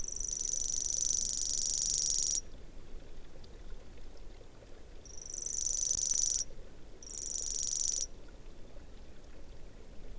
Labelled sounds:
Common Grasshopper Warbler (Locustella naevia)
- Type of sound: song
- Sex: male
- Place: Dervaig, Argyll and Bute, Scotland, United Kingdom
- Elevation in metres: 0
- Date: 2011-05-01 22:19